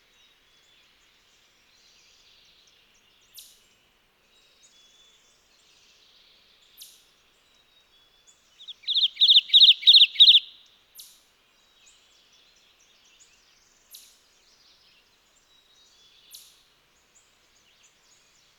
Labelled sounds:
Kentucky Warbler (Geothlypis formosa)
- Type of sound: song